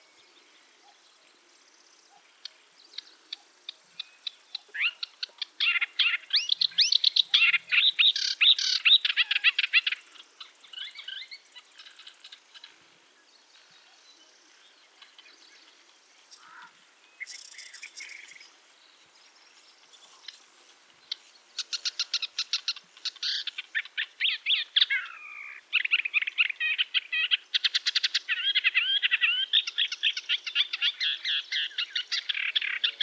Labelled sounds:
Thick-billed Warbler (Arundinax aedon)
- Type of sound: song